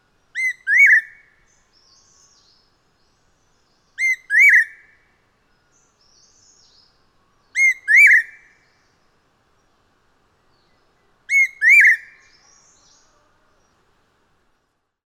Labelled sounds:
Common Hawk-Cuckoo (Hierococcyx varius)
- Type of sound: call